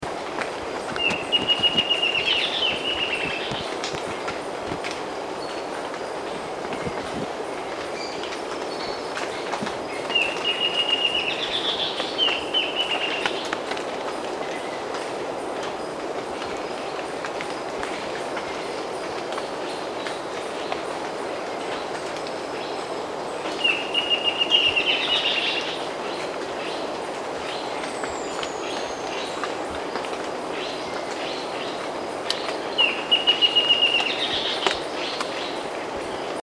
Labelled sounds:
Spix's Warbling Antbird (Hypocnemis striata)
- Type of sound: song
- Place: Novo Progresso, State of Pará, Brazil
- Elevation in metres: 260
- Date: 2019-06-18 06:30